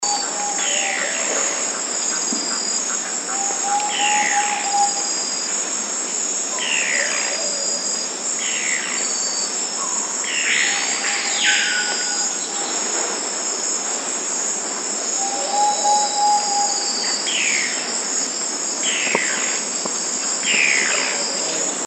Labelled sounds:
Reddish-winged Bare-eye (Phlegopsis erythroptera)
- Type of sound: call
- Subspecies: erythroptera
- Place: Shiripuno Amazon Lodge, Huaorani reserve, border of Orellana and Pastaza, Ecuador
- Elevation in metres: 220
- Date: 2007-05-09 09:10
- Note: Response to playback. Churring near an antswarm